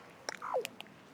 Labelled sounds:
Carrion Crow (Corvus corone)
- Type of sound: alarm call, clucking
- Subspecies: corone
- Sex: female
- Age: adult
- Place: Jardin des Plantes, Paris, Paris, Île-de-France, France
- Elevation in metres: 40
- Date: 2019-12-14 17:00
- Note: Alice (nesting female) clucking during territorial display against trespassing neighbours Chad and Daphne. Distance: 1m Equipment: Tascam DR-100mkIII + Sennheiser ME66/K6 + Rycote Super Softie Edits: none